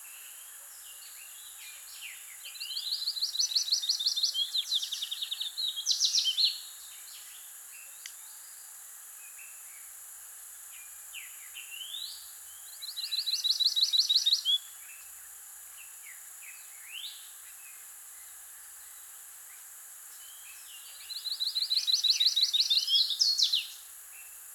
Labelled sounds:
Morelet's Seedeater (Sporophila morelleti)
- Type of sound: song